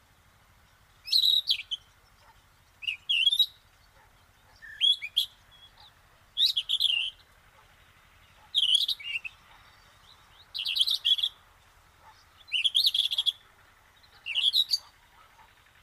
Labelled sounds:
Rufous-tailed Scrub Robin (Cercotrichas galactotes)
- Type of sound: song